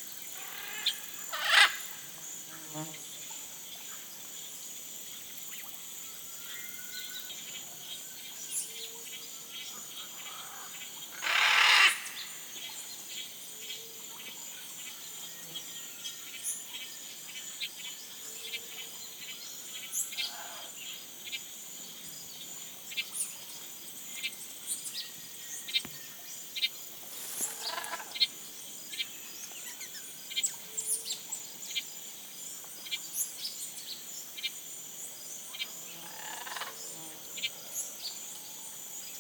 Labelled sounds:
Blue-and-yellow Macaw (Ara ararauna)
- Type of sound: song